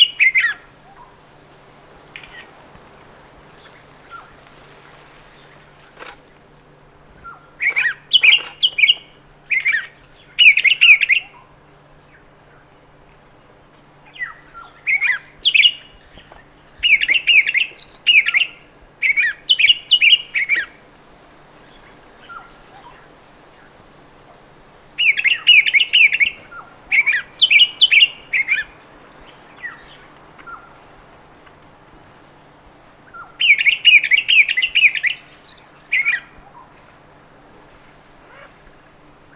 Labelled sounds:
White-throated Robin-Chat (Cossypha humeralis)
- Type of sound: song